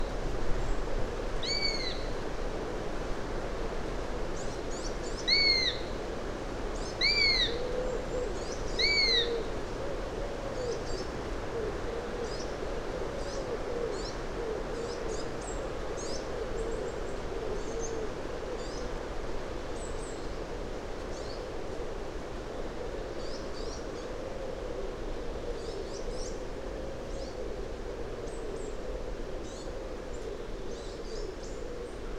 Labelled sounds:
Eurasian Sparrowhawk (Accipiter nisus)
- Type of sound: begging call
- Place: Farsid (near Rostellan), Cork, County Cork, Ireland
- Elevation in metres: 10
- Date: 2022-07-25 17:30